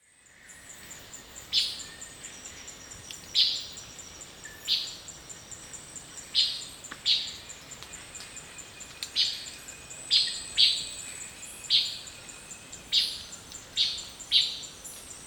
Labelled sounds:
Abbott's Babbler (Malacocincla abbotti)
- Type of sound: call
- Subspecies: abbotti
- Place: Kaeng Krachan National Park, Ban Krang, KM 15-18, Phetchaburi, Thailand
- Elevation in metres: 320
- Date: 2017-12-13 08:00